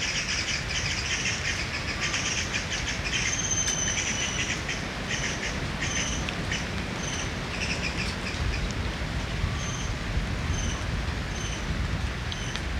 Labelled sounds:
Rufous Sibia (Heterophasia capistrata)
- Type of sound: call